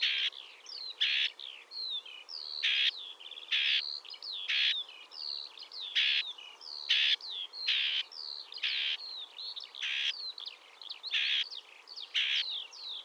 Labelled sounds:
Common Whitethroat (Curruca communis)